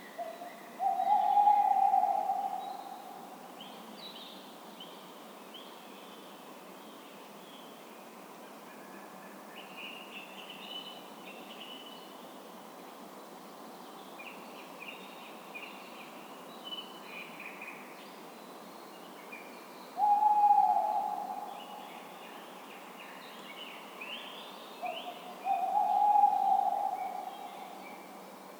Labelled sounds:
Tawny Owl (Strix aluco)
- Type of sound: song